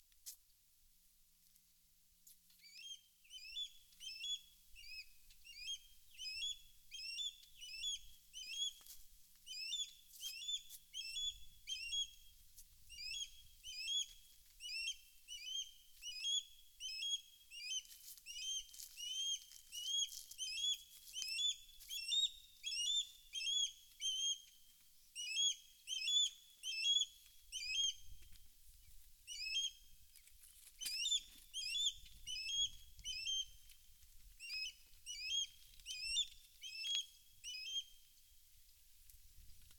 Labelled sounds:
Western Osprey (Pandion haliaetus)
- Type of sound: flight call
- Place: Topolobampo, Ahome, Sinaloa, Mexico
- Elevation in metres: 0
- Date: 2020-01-07 07:00
- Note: probably display. probably male